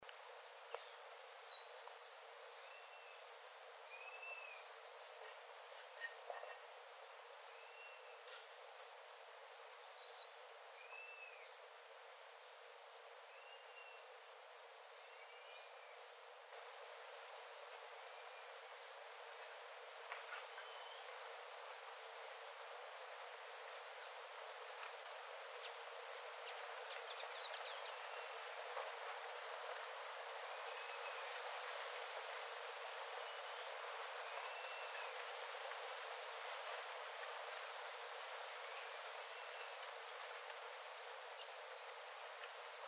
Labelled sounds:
Yellow-bellied Siskin (Spinus xanthogastrus)
- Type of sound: call
- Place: 17km NW Pedro Vicente Maldonado, Pichincha, Ecuador
- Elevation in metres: 370
- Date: 1997-07-17 16:00
- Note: Natural calls of perched bird (about 10-15m up in leaves of Cecropia), then in flight